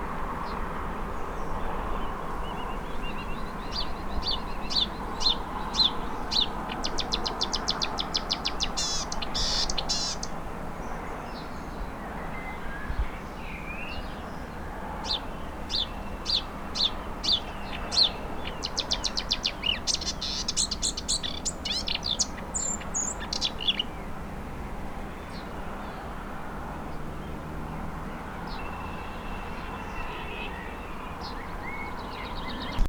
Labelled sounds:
Marsh Warbler (Acrocephalus palustris)
- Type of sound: song